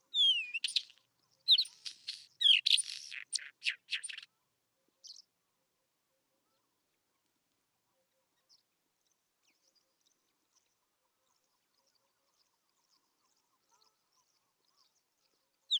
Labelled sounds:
Isabelline Wheatear (Oenanthe isabellina)
- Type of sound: song